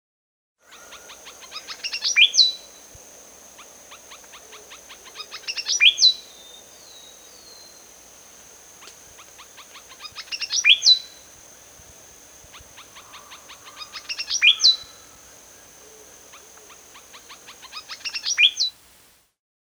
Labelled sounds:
Black Thicket Fantail (Rhipidura maculipectus)
- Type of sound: song
- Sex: male
- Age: adult
- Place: Brown River, Kairuku-Hiri, Central Province, Papua New Guinea
- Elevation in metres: 20
- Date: 1993-10-17 07:00